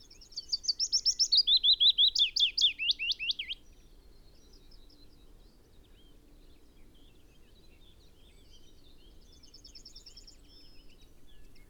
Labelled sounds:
Willow Warbler (Phylloscopus trochilus)